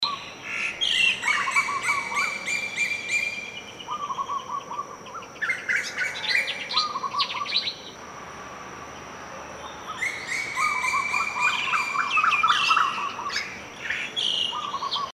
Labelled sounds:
Zebra Dove (Geopelia striata)
- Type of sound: song
- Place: Pakarung Guest House, Muang Phetchaburi, Thailand
- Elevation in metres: 5
- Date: 2012-01-23
- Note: Singing from a palm next to the hotel